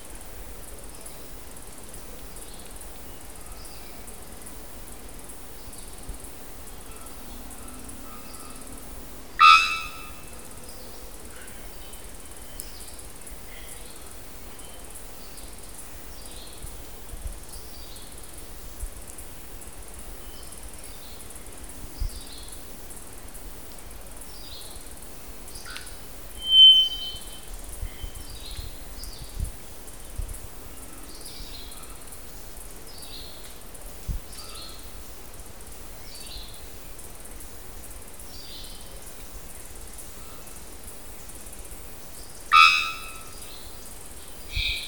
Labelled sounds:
Three-wattled Bellbird (Procnias tricarunculatus)
- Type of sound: song